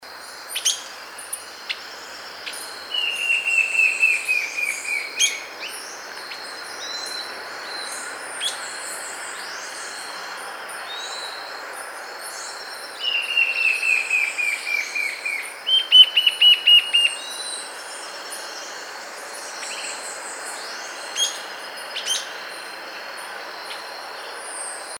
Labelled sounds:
Fringe-backed Fire-eye (Pyriglena atra)
- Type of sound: call, song
- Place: 20km northeast of Esplanada, BA, Brazil
- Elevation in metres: 150
- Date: 2007-09-16 05:44
- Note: Calls from female at 0.5s and 21.1s. Song from male at 2.8s and 12.9s. Song from female at 15.6s. All after playback